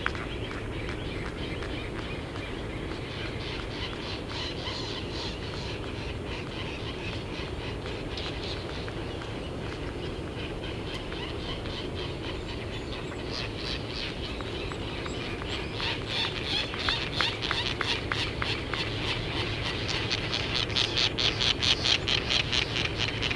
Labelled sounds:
White Tern (Gygis alba)
- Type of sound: call